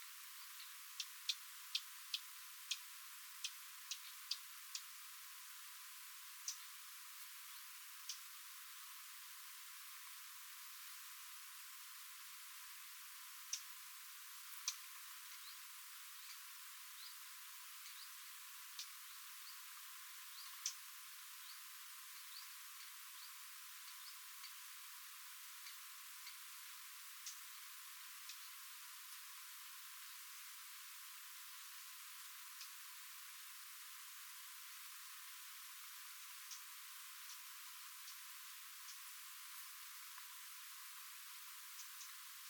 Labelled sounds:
Dusky Warbler (Phylloscopus fuscatus)
- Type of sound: call
- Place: Casei Gerola, Provincia di Pavia, Lombardia, Italy
- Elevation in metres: 70
- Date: 2020-10-29 12:54